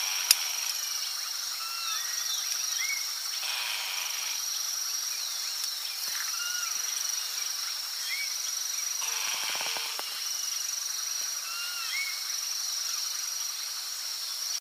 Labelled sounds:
Greater Ani (Crotophaga major)
- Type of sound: call